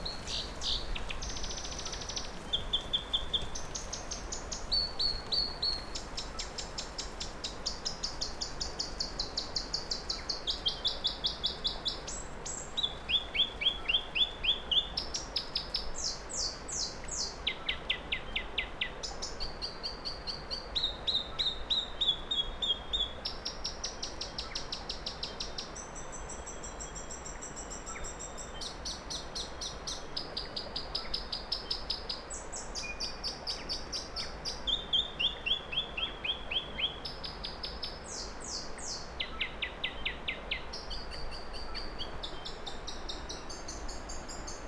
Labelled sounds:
South Island Robin (Petroica australis)
- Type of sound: song